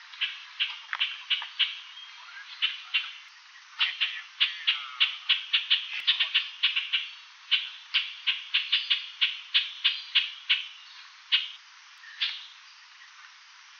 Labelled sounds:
Puff-throated Bulbul (Alophoixus pallidus)
- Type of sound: call
- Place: Tambon Mu Si, Amphoe Pak Chong, Chang Wat Nakhon Ratchasima, Thailand
- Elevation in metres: 800
- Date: 2017-01-20 09:30